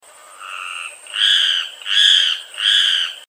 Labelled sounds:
Mombasa Woodpecker (Campethera mombassica)
- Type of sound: song
- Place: Arabuko-Sokoke Forest, Kenya
- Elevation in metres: 60
- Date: 2009-07-02